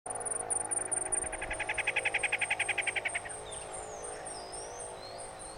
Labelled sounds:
South American Snipe (Gallinago paraguaiae)
- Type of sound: call
- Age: adult
- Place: Foz do Iguaçu, Foz do Iguaçu, Paraná, Brazil
- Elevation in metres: 180
- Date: 2020-10-17 10:21